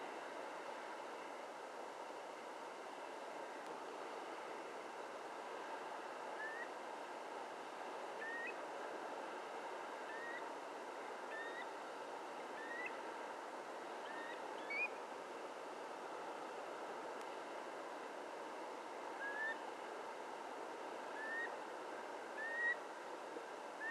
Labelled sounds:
Eurasian Curlew (Numenius arquata)
- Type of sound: nocturnal flight call